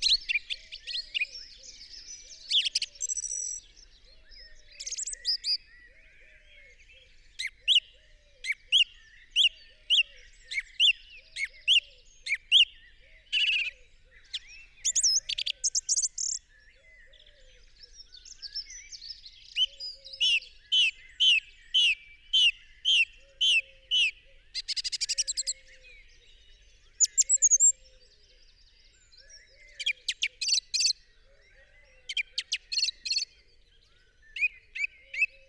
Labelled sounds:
Song Thrush (Turdus philomelos)
- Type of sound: song